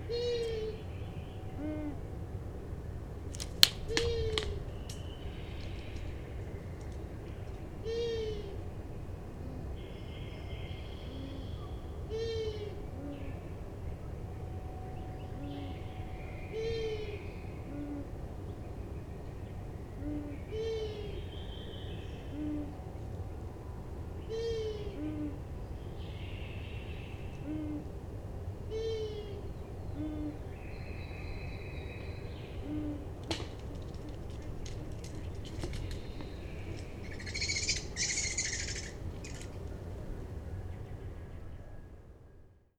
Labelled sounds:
Long-eared Owl (Asio otus)